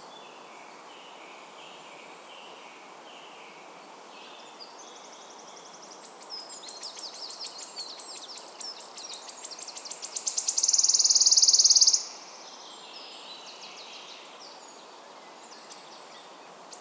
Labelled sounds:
Wood Warbler (Phylloscopus sibilatrix)
- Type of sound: song